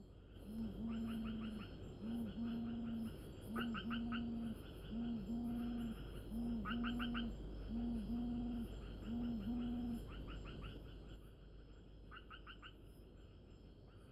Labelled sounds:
Papuan Frogmouth (Podargus papuensis)
- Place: Gilolo, Madang, Madang Province, Papua New Guinea
- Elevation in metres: 46
- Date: 2022-04-05 19:30
- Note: Low-pass filter 400hz